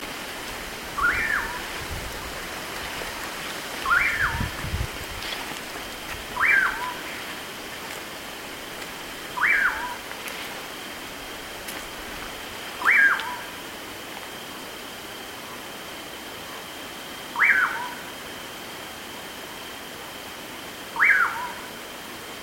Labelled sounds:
Pauraque (Nyctidromus albicollis)
- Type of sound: call
- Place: Nova Veneza, Santa Catarina, Brazil
- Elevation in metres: 250
- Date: 2013-08-21 18:00
- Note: Matrix of submontane forest with Eucalyptus sp. reforestation / c. 20 m from the microphone